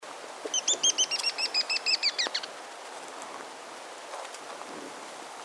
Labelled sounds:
Pied-crested Tit-Tyrant (Anairetes reguloides)
- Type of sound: call
- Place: Oasis below San Pedro de Casta, Lima dept., Peru
- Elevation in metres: 2250
- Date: 2012-06-02 11:15
- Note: Response to playback from a male that flew immediately after making these calls. Agricultural oasis amid arid slope